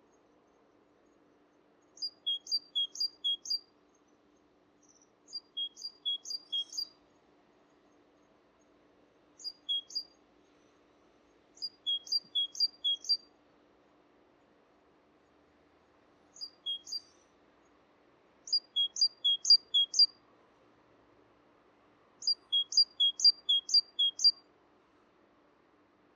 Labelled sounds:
Great Tit (Parus major)
- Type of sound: song